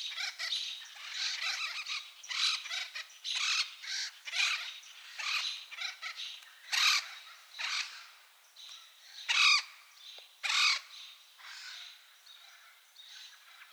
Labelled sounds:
Acorn Woodpecker (Melanerpes formicivorus)
- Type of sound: alarm call